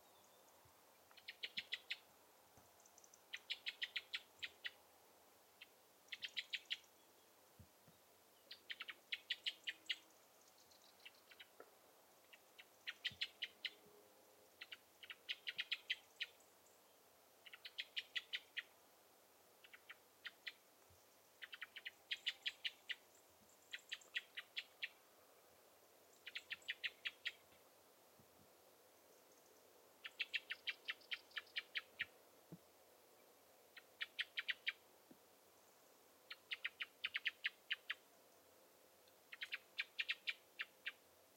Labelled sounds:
Song Thrush (Turdus philomelos)